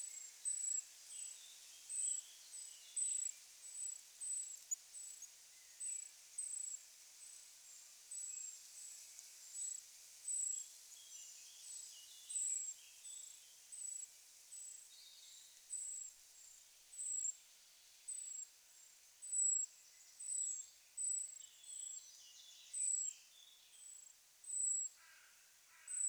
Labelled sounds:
Eurasian Treecreeper (Certhia familiaris)
- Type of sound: call